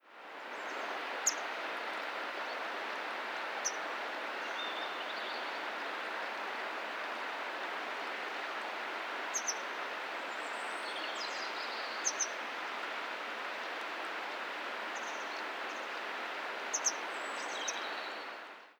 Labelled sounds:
Grey Wagtail (Motacilla cinerea)
- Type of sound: call
- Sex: male
- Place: Mercantour National Park (near Breil-sur-Roya), Alpes-Maritimes, Provence-Alpes-Côte d'Azur, France
- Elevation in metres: 280
- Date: 2015-04-05 13:30
- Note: High pass filter (3000Hz, 6dB)